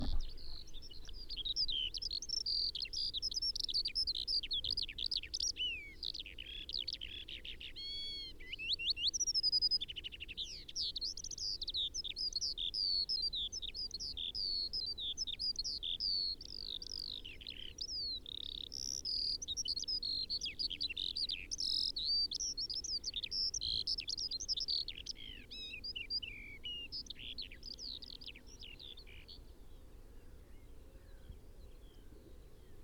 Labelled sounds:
Eurasian Skylark (Alauda arvensis)
- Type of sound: song
- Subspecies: arvensis
- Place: Ryedale District (near Helperthorpe), North Yorkshire, England, United Kingdom
- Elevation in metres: 90
- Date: 2020-06-26 08:02